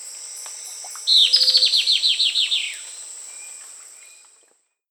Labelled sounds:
Yellow-crowned Elaenia (Myiopagis flavivertex)
- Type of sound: song
- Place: Sani Lodge, Sucumbíos, Ecuador
- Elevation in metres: 240
- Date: 2019-05-07 09:30